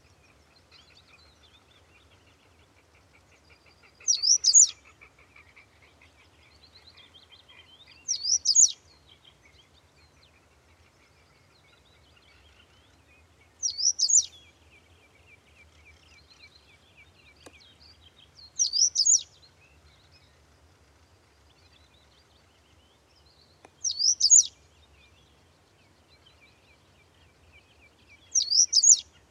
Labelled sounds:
Citrine Wagtail (Motacilla citreola)
- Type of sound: song